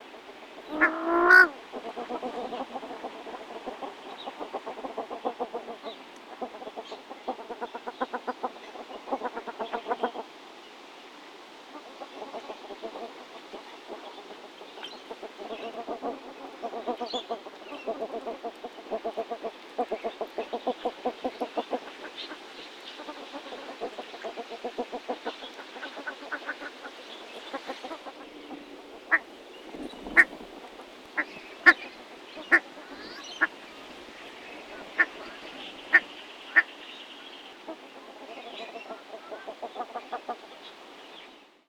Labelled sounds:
Maned Duck (Chenonetta jubata)
- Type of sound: call
- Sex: female, male
- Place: Royal National Park, New South Wales, Australia
- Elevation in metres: 40
- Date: 2017-06-03 12:30
- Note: Group of twelve ducks interacting. Mixed sexes and ages. Female acts aggressively toward another at 0:29 accompanied by a number of sharp calls